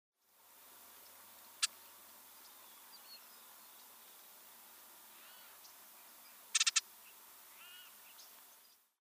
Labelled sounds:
Ruby-crowned Kinglet (Corthylio calendula)
- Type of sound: call
- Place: Hollenbeck Canyon Trail, Jamul, San Diego County, California, United States
- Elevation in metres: 240
- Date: 2012-11-20 09:13